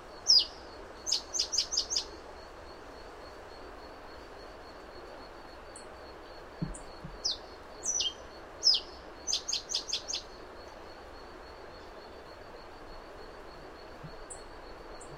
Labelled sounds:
Rusty-crowned Ground Sparrow (Melozone kieneri)